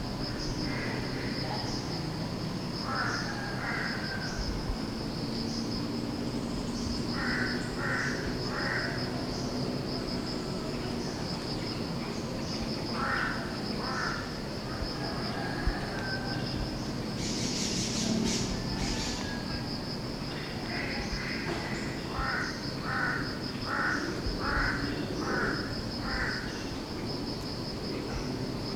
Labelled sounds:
Large-billed Crow (Corvus macrorhynchos)
- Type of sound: call